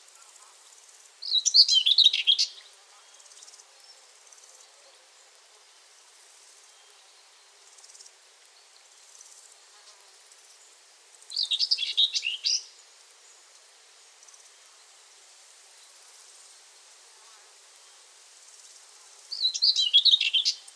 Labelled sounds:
Common Whitethroat (Curruca communis)
- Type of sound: song